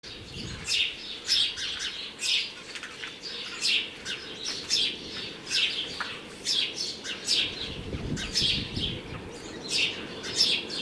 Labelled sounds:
House Sparrow (Passer domesticus)
- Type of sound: call
- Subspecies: bactrianus
- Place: Alat District, Bukhara Province, Uzbekistan
- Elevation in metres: 190
- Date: 2014-05-09 13:00